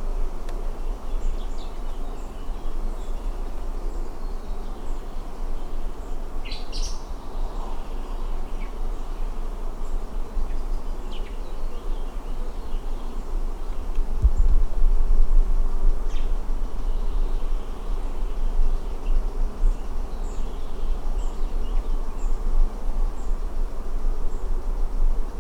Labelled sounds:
Common Blackbird (Turdus merula)